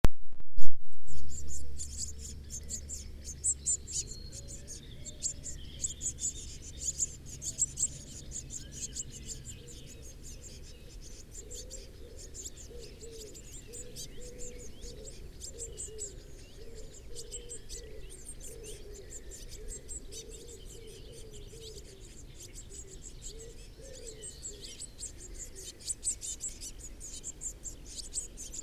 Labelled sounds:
Eurasian Blue Tit (Cyanistes caeruleus)
- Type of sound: call
- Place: Ryedale District (near Helperthorpe), North Yorkshire, England, United Kingdom
- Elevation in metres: 80
- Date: 2012-06-12 07:39